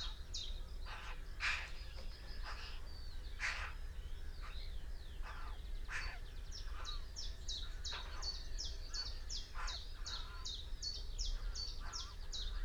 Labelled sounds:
Carrion Crow (Corvus corone)